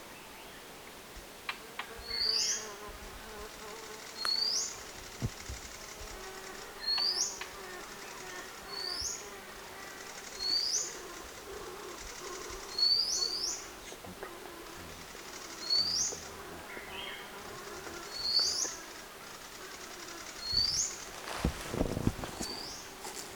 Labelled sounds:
Spot-throat (Modulatrix stictigula)
- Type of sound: call